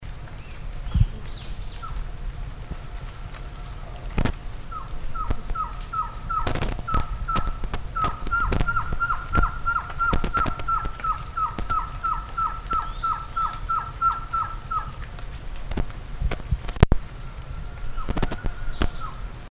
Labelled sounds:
Green-backed Trogon (Trogon viridis)
- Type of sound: song
- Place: Puerto Lopez, Rio Humea (meta), Colombia
- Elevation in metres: 100
- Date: 2010-10-12 10:25